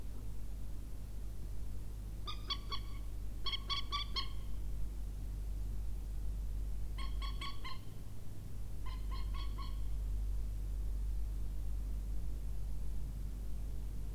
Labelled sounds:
Common Moorhen (Gallinula chloropus)
- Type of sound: nocturnal flight call
- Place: Great Britain (near Skelmanthorpe), West Yorkshire, England, United Kingdom
- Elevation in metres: 160
- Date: 2021-03-16 02:18